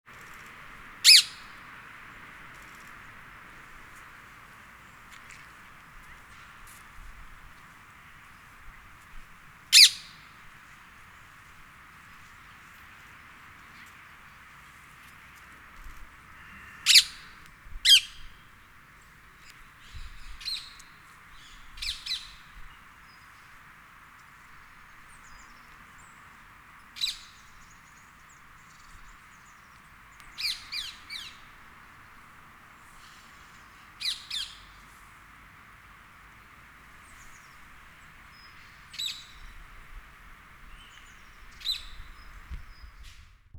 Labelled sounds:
Rose-ringed Parakeet (Psittacula krameri)
- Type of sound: call
- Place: central Bruxelles, Belgium
- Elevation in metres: 20
- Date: 2013-03-27 09:38